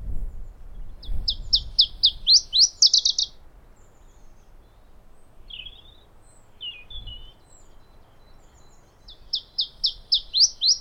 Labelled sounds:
Iberian Chiffchaff (Phylloscopus ibericus)
- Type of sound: song